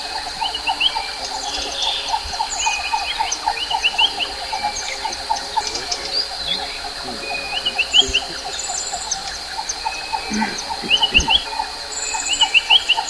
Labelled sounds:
Bornean Bulbul (Rubigula montis)
- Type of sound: call
- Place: Bakalalan, Sarawak, Borneo, Malaysia
- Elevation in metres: 1200
- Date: 2014-11-04 10:30